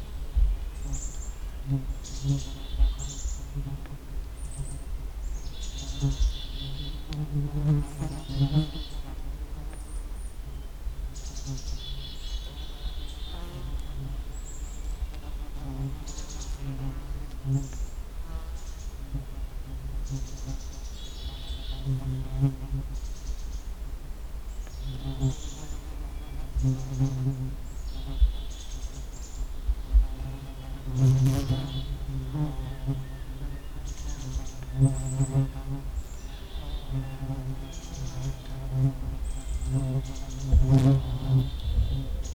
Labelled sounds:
Black-capped Chickadee (Poecile atricapillus)
- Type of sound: alarm call